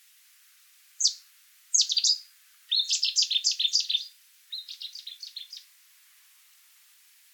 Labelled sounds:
Cetti's Warbler (Cettia cetti)
- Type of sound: song
- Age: adult
- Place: Etang du Bagnes, Languedoc-Rousillon, France
- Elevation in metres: 0
- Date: 2021-10-05 12:00